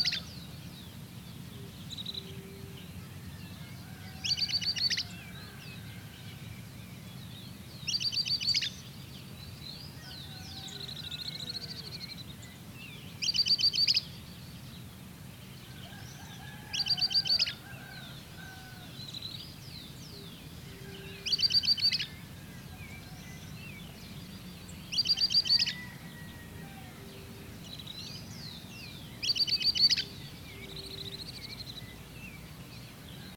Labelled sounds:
Southern Beardless Tyrannulet (Camptostoma obsoletum)
- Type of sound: dawn song